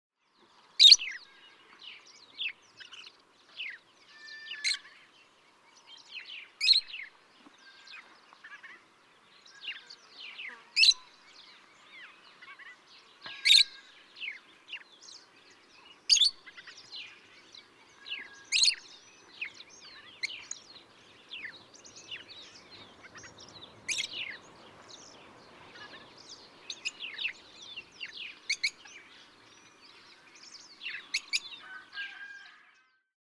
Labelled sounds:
Rosy-faced Lovebird (Agapornis roseicollis)
- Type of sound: call
- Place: Namibgrens guest farm, Namibia
- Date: 2016-11-06 12:00